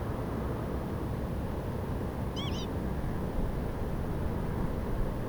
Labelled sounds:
Northern Lapwing (Vanellus vanellus)
- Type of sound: nocturnal flight call
- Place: Marki, Wołomin County, Masovian Voivodeship, Poland
- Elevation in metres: 80
- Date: 2020-10-04 23:30